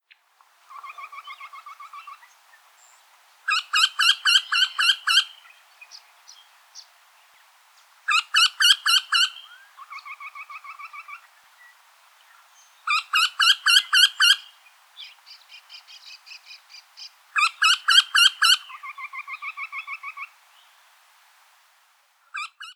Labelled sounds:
Red-throated Wryneck (Jynx ruficollis)
- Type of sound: call
- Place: JB Marks Local Municipality, Southern DC, North West, South Africa
- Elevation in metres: 1400
- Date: 2019-06-14 08:30